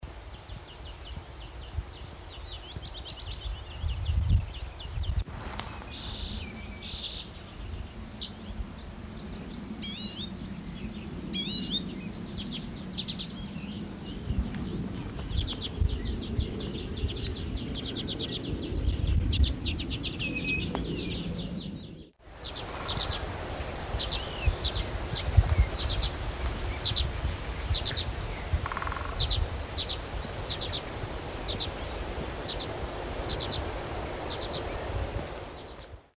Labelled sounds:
Lesser Redpoll (Acanthis cabaret)
- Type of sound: call, song
- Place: Hallands Väderö, Sweden
- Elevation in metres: 10
- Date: 2011-05-05 13:20
- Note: includes siskin-like wheep from perched male